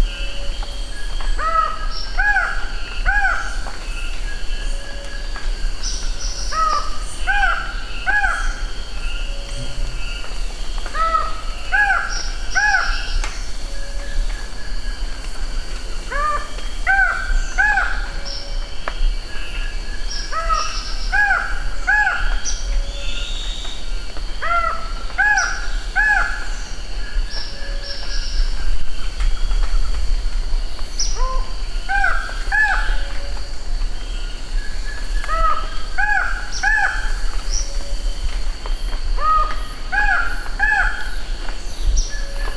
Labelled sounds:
Lined Forest Falcon (Micrastur gilvicollis)
- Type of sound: song